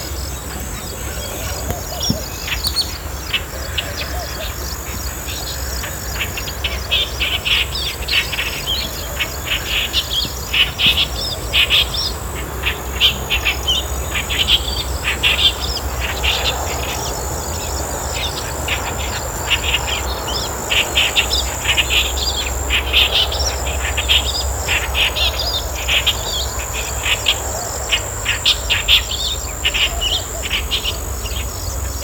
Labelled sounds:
Clamorous Reed Warbler (Acrocephalus stentoreus)
- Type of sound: song
- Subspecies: brunnescens
- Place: Wadi Darbat, Dhofar, Oman
- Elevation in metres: 10
- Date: 2016-02-28 06:56
- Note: Male singing from tall reedbed with noise from nearby highway/road construction work in background